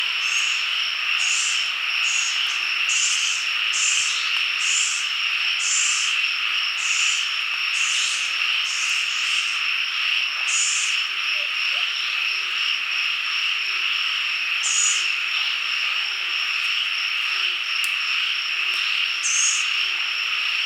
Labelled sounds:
Collared Scops Owl (Otus lettia)
- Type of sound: begging call, call
- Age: juvenile
- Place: Yongchang Elementary School, Taiwan
- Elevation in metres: 240
- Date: 2021-05-06 21:00